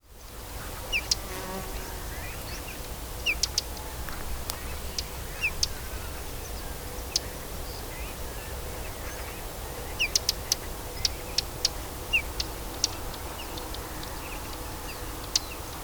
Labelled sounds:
Whinchat (Saxicola rubetra)
- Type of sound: alarm call, call
- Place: L'viv, Pustomytivs'kyi district, Lviv Oblast, Ukraine
- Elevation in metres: 320
- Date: 2017-06-20 09:00